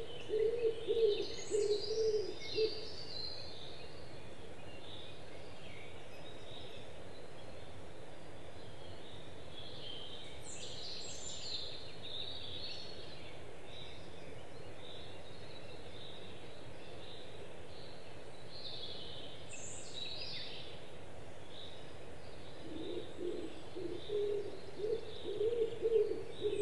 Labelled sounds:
Common Wood Pigeon (Columba palumbus)
- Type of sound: song